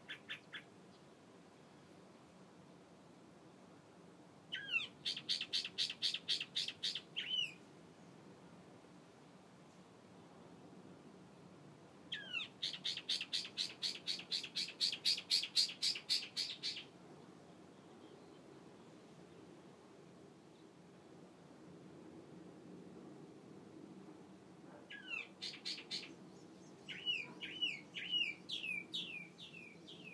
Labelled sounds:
Chalk-browed Mockingbird (Mimus saturninus)
- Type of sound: song